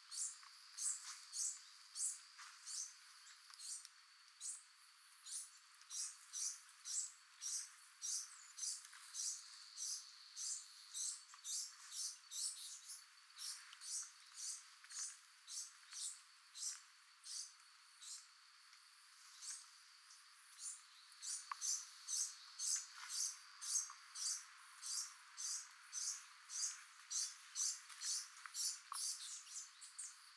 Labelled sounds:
Three-striped Warbler (Basileuterus tristriatus)
- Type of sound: call
- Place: Antioquia, Municipio de Yarumal, Vereda Corcovado, carretera entre el Alto de Ventanas y el Cedro, Finca Villa Nueva., Colombia
- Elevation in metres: 2100
- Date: 2013-04-25 16:40